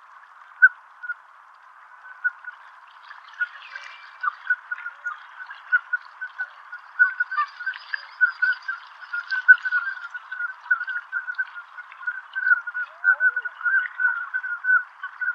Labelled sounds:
Common Scoter (Melanitta nigra)